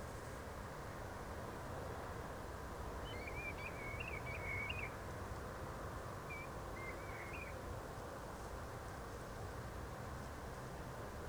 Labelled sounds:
European Golden Plover (Pluvialis apricaria)
- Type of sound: call, flight call, nocturnal flight call
- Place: Arrondissement de la Rochelle (near Saint-Xandre), Charente-Maritime, Nouvelle-Aquitaine, France
- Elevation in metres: 20
- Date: 2024-02-20 19:20